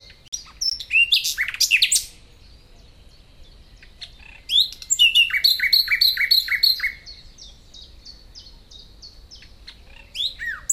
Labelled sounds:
Common Nightingale (Luscinia megarhynchos)
- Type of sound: song
- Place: Dahme-Heideseen (near Storkow (Mark)), Brandenburg, Germany
- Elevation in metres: 30
- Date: 2014-05-01 05:52